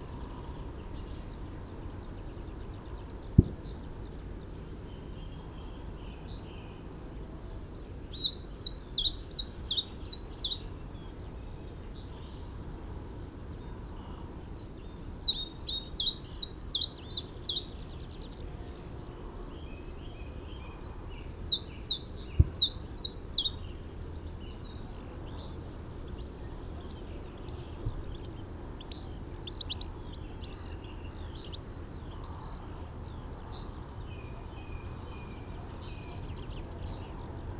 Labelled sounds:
Common Chiffchaff (Phylloscopus collybita)
- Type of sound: song